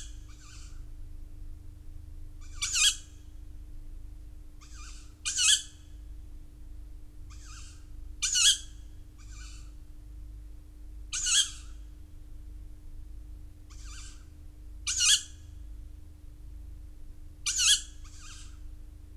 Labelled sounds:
Tawny Owl (Strix aluco)
- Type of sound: call